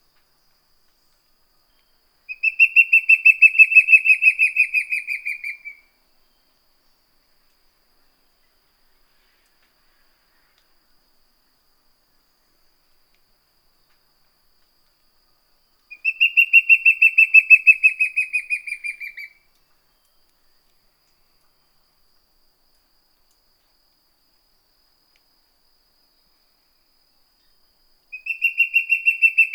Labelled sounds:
Western Fire-eye (Pyriglena maura)
- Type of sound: song